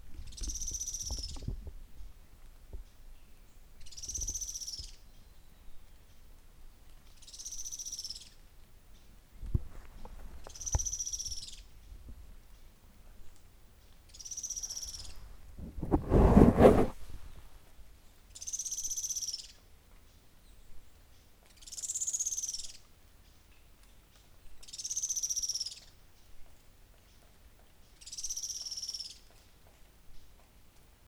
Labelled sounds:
Olive Spinetail (Cranioleuca obsoleta)
- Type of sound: song